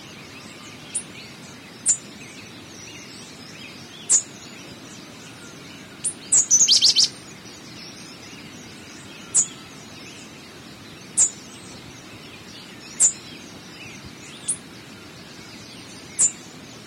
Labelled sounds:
Pale-headed Brushfinch (Atlapetes pallidiceps)
- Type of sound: song